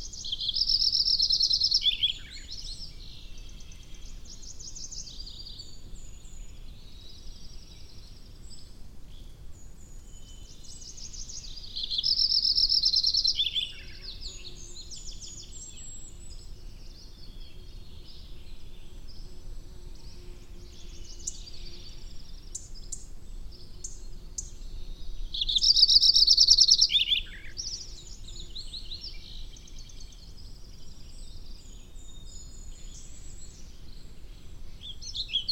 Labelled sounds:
Lincoln's Sparrow (Melospiza lincolnii)
- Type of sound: song